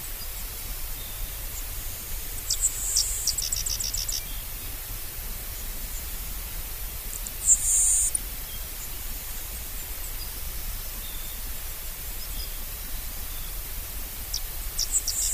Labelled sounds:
Sedge Wren (Cistothorus stellaris)